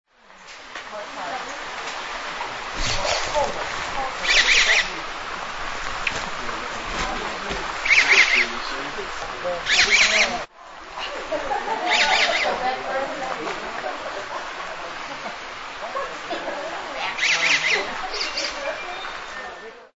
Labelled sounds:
Black-throated Jay (Cyanolyca pumilo)
- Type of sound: call
- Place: La Tigra National Park, Honduras
- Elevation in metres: 1600